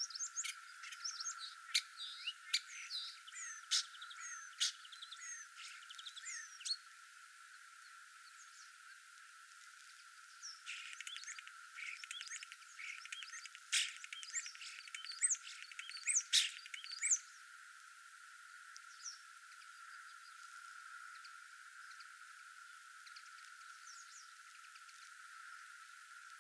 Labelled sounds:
Common Starling (Sturnus vulgaris)